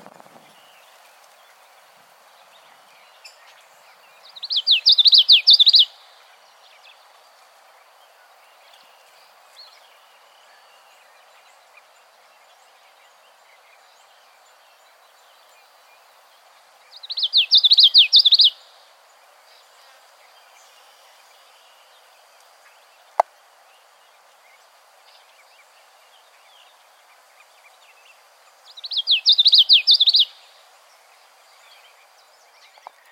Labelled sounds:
Common Yellowthroat (Geothlypis trichas)
- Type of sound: song